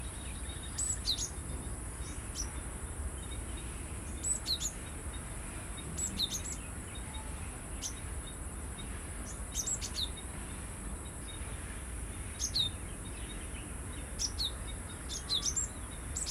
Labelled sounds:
Cinereous Tit (Parus cinereus)
- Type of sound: call
- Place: Xiangshuihe Wetland Park, Haikou, Hainan, China
- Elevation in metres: 10
- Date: 2023-06-02 18:00